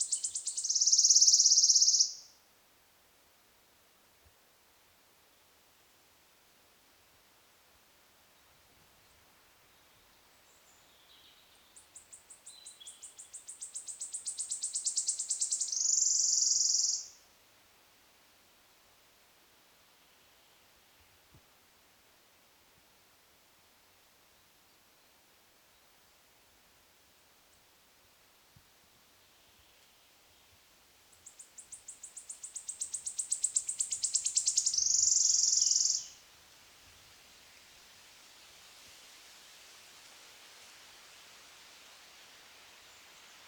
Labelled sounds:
Wood Warbler (Phylloscopus sibilatrix)
- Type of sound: song